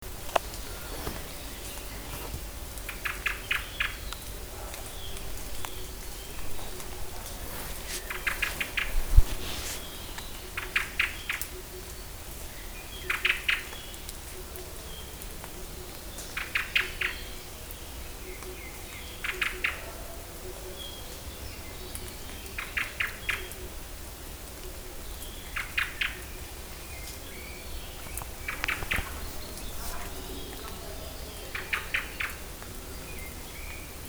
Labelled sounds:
Grey-backed Thrush (Turdus hortulorum)
- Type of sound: alarm call
- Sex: female
- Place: Gornyy Khutor, Chernigovskiy rayon, Primorskiy kray, Russian Federation
- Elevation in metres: 180
- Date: 2015-05-17 20:00